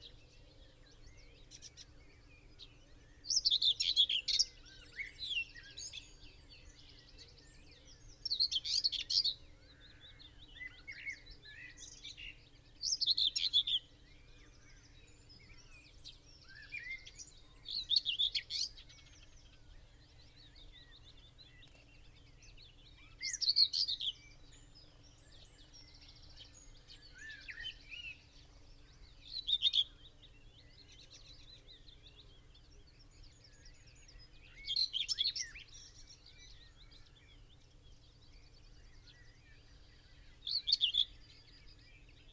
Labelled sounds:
Common Whitethroat (Curruca communis)
- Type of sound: song